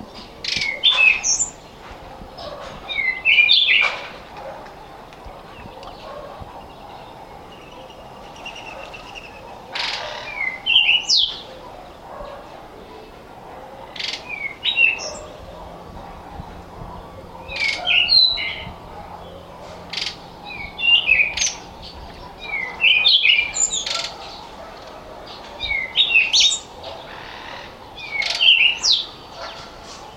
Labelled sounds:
Cape Robin-Chat (Cossypha caffra)
- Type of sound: song